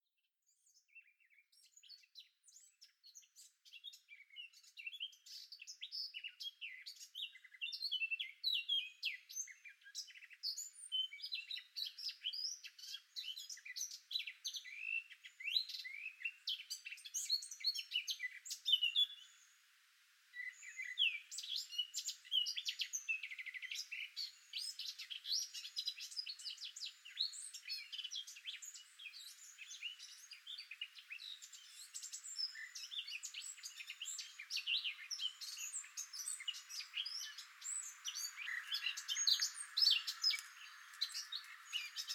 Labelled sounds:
Eurasian Blackcap (Sylvia atricapilla)
- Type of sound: song
- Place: Noale, Città Metropolitana di Venezia, Veneto, Italy
- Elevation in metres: 20
- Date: 2017-07-18 18:30
- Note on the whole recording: Habitat: bush vegetation around an artificial lake